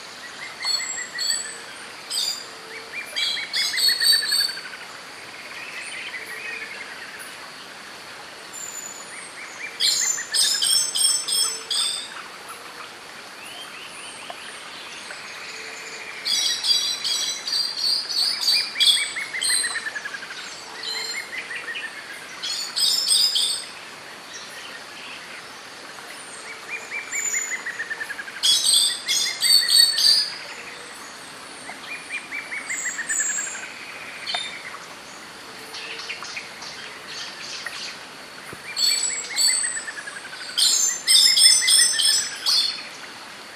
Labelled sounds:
Blacksmith Thrush (Turdus subalaris)
- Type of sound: alarm call, song
- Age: adult
- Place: Parque Estadual Altamiro de Moura Pacheco, Goianápolis, Goiás, Brazil
- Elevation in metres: 800
- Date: 2022-08-06 9:34